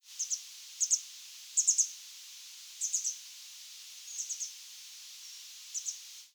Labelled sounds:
Grey Wagtail (Motacilla cinerea)
- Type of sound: flight call
- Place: Offenbach (near Langen), Darmstadt, Hessen, Germany
- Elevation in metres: 100
- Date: 2022-09-23 06:00